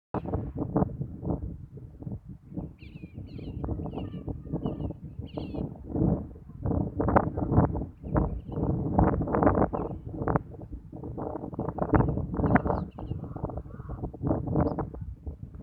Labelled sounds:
Northern Pied Babbler (Turdoides hypoleuca)
- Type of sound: call
- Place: kwakilusu, oloitoktok, Kenya
- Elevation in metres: 1400
- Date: 2017-06-27 18:26